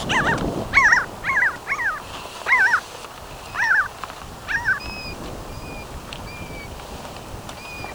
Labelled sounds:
Parasitic Jaeger (Stercorarius parasiticus)
- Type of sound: call, flight call
- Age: adult
- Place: Eastern Region, Iceland
- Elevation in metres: 10
- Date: 2018-08-02 20:00